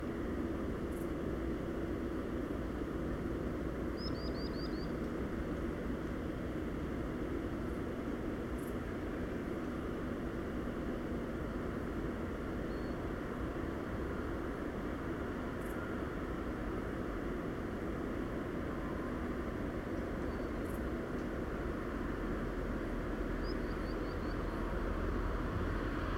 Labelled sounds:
Common Sandpiper (Actitis hypoleucos)
- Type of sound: nocturnal flight call
- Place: Saint-Junien, Haute-Vienne, Nouvelle-Aquitaine, France
- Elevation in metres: 220
- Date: 2022-07-12 05:12